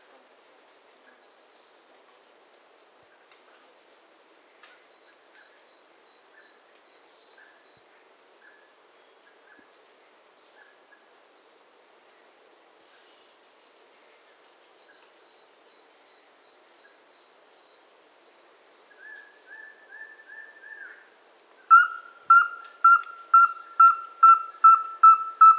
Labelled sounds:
Rusty-belted Tapaculo (Liosceles thoracicus)
- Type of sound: song